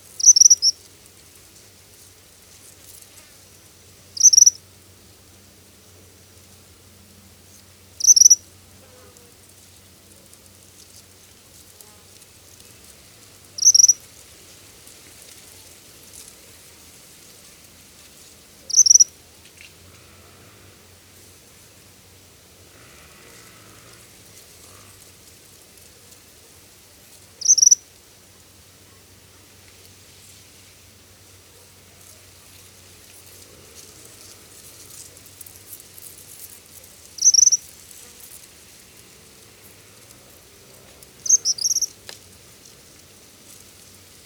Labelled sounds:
Tropical Kingbird (Tyrannus melancholicus)